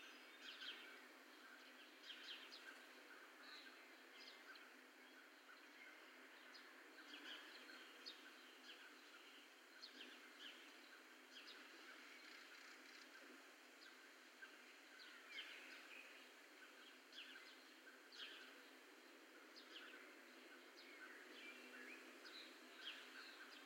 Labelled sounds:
Common Blackbird (Turdus merula)